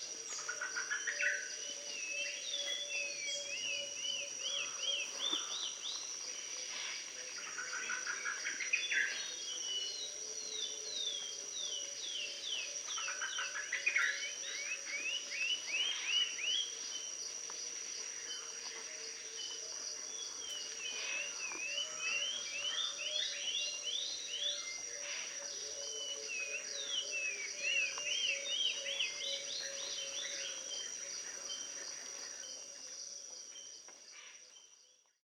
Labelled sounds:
Western Bluebill (Spermophaga haematina)
- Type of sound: song